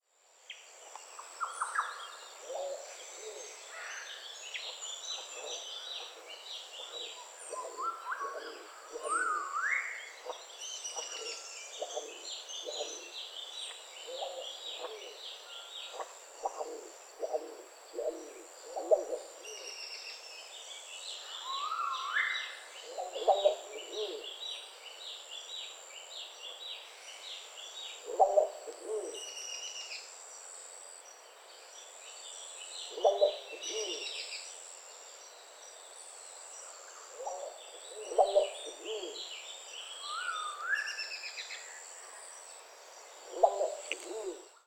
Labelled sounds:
Wompoo Fruit Dove (Ptilinopus magnificus)
- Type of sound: song
- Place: Iron Range NP, Queensland, Australia
- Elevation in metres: 40
- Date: 2013-07-23 06:30
- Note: Recorded at dawn in Iron Range NP. At least two birds can be heard. Recording modified slightly: high pass filtering (< 500 Hz), some low pass filtering (> 2000 Hz), noise removal, amplifying